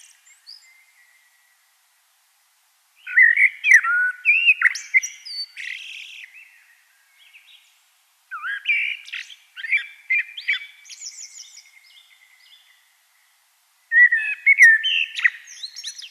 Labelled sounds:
Common Blackbird (Turdus merula)
- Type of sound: song